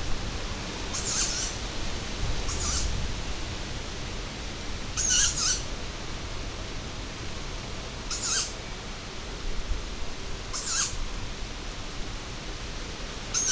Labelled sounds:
Tawny Owl (Strix aluco)
- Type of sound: begging call